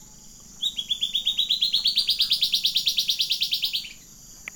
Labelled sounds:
Silvered Antbird (Sclateria naevia)
- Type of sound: song
- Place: Indiana District, Maynas Province, Loreto, Peru
- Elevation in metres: 90
- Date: 2020-03-19 06:30